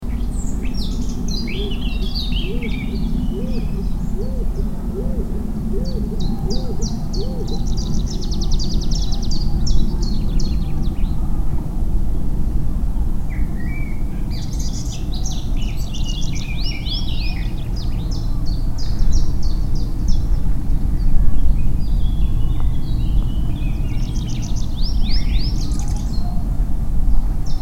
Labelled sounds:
Eurasian Blackcap (Sylvia atricapilla)
- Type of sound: song
- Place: Oude Rijs, Meijendel, Wassenaar, ZH, Netherlands
- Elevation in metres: 10
- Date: 2014-04-12 11:03
- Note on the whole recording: Recorded from cycling track along forest edge. Recorded with internal microphone of Edirol R09-HR